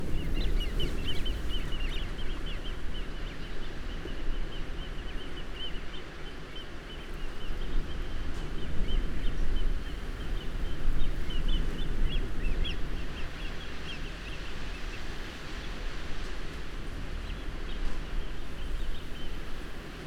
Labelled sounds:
Great Crested Grebe (Podiceps cristatus)
- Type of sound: call
- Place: Mendip District, (near Westhay), Somerset, England, United Kingdom
- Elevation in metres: 10
- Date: 2019-04-27 08:11